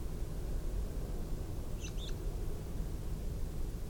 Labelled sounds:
American Robin (Turdus migratorius)
- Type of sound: nocturnal flight call
- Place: Cavan-Monaghan (near Millbrook), Peterborough County, Ontario, Canada
- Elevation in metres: 240
- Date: 2021-11-23 21:30